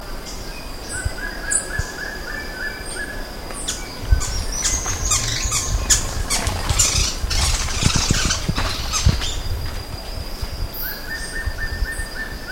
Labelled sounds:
Slaty-capped Flycatcher (Leptopogon superciliaris)
- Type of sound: call-territorial
- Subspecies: superciliaris
- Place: Macas / Cerro El Quílamo, Ecuador
- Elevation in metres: 1100
- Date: 2011-05-23 8:35
- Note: a fight of 2 individuals